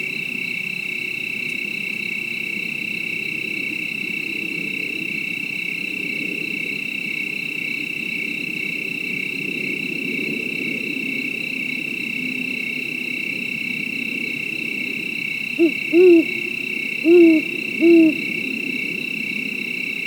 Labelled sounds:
Great Horned Owl (Bubo virginianus)